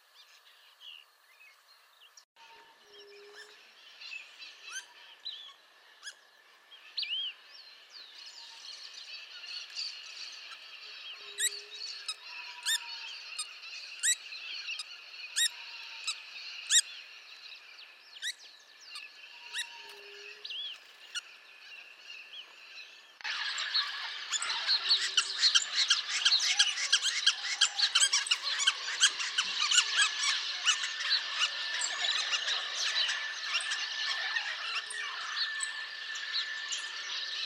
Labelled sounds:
White-fronted Woodpecker (Melanerpes cactorum)
- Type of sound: call